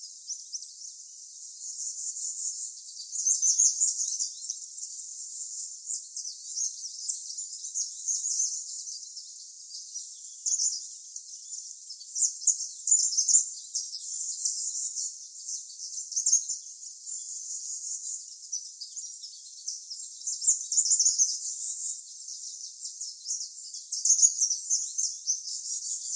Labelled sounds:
American Goldfinch (Spinus tristis)
- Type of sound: call
- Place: 1, Charlotte (near Charlotte), Mecklenburg, North Carolina, United States
- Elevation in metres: 190
- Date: 2013-04-08 08:00
- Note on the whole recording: In the trees of our garden